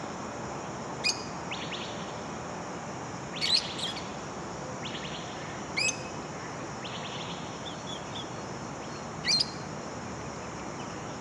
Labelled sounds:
Rosy-faced Lovebird (Agapornis roseicollis)
- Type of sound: call
- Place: Encanto Park (near Phoenix), Maricopa County, Arizona, United States
- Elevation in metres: 340
- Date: 2019-07-31 06:00
- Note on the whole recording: SONY IC RECORDER MP3 2.0.0 Sennheiser ME 66 Supercardioid Shotgun Microphone Diesel locomotive noises courtesy of BNSF Railway